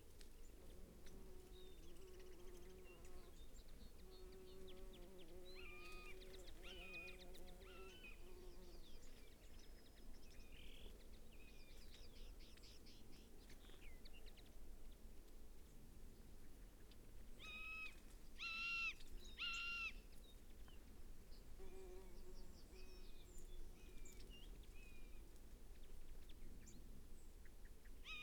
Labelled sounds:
Common Buzzard (Buteo buteo)
- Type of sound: call